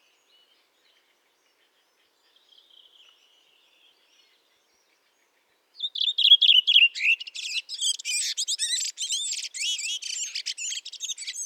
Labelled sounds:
Redwing (Turdus iliacus)